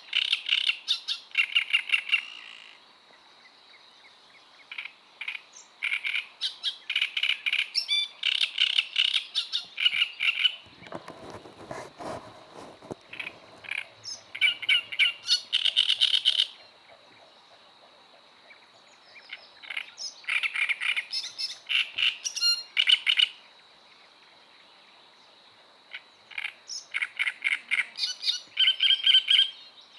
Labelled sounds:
Great Reed Warbler (Acrocephalus arundinaceus)
- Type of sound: song